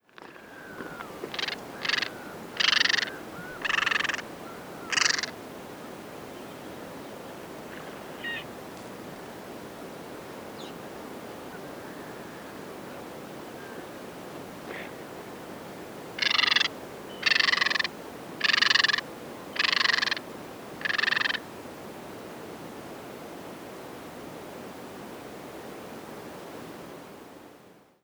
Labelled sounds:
Great Egret (Ardea alba)
- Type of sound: flight call
- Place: Sääre, Saaremaa Parish, Saare maakond, Estonia
- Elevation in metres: 0
- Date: 2021-10-13 18:30